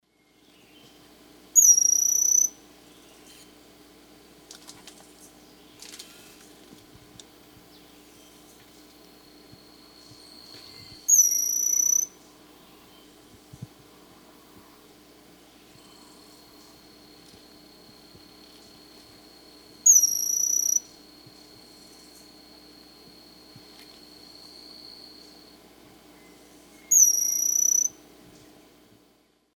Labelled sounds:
Bronze-olive Pygmy Tyrant (Pseudotriccus pelzelni)
- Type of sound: call, calls
- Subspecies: pelzelni
- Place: Napo: 'Cabañas San Isidro', 1-2 km SW Cosanga, Ecuador
- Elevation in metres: 2050